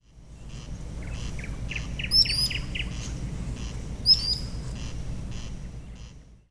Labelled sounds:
Common Sandpiper (Actitis hypoleucos)
- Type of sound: alarm call, call
- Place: Östersundom, Helsinki, Uusimaa, Finland
- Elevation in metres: 0
- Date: 2019-06-06 01:00